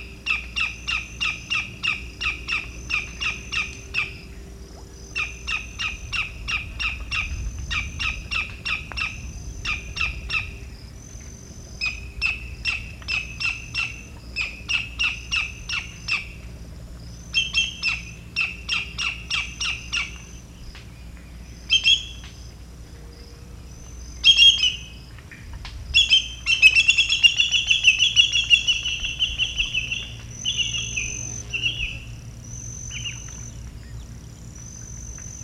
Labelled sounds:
Greater Yellowlegs (Tringa melanoleuca)